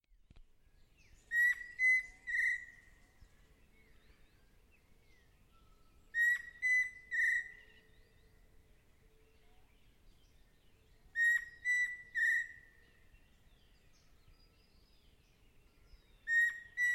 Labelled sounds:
Pheasant Cuckoo (Dromococcyx phasianellus)
- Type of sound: song
- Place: Valladolid, Yucatán, Mexico
- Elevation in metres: 20
- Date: 2019-03-29 07:16